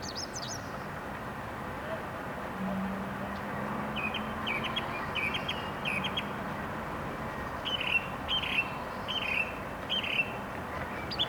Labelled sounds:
Song Thrush (Turdus philomelos)
- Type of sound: song